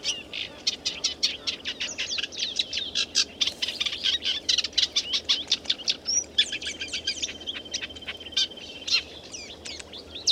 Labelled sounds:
African Reed Warbler (Acrocephalus baeticatus)
- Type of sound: song